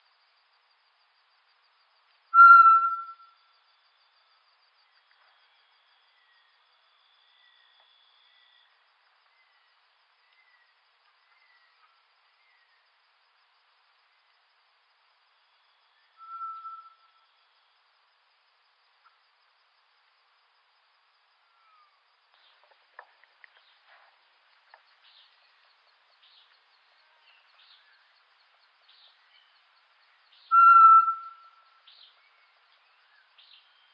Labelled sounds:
Thicket Tinamou (Crypturellus cinnamomeus)
- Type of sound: song
- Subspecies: goldmani
- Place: Sendero de Xocen, Mexico
- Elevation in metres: 30
- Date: 2016-08-19 18:30